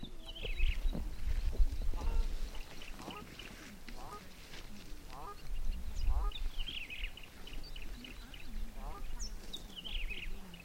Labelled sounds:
Levaillant's Cisticola (Cisticola tinniens)
- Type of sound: call
- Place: Klipplaat, Eastern Cape, South Africa
- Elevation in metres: 650
- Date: 2014-08-02 11:30